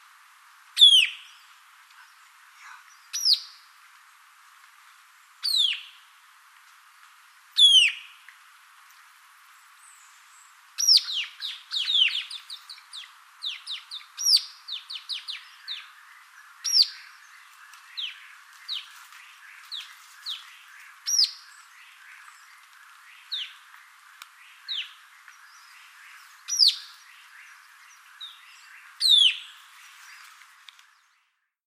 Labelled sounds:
White-capped Tanager (Sericossypha albocristata)
- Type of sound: call, song
- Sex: female, male
- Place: Reserva Tapichalaca, Valladolid, Zamora-Chinchipe, Ecuador
- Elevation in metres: 2500
- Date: 2014-12-22 07:00